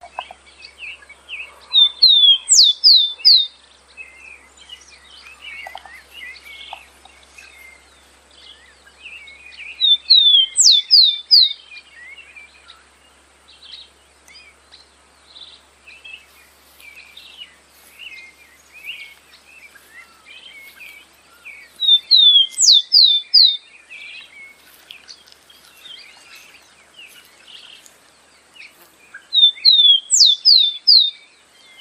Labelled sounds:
Rufous-collared Sparrow (Zonotrichia capensis)
- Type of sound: song
- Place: Parque Estadual do Esphinillo Barra do Quaraí, Brazil
- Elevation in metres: 70
- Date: 2021-11-04 17:22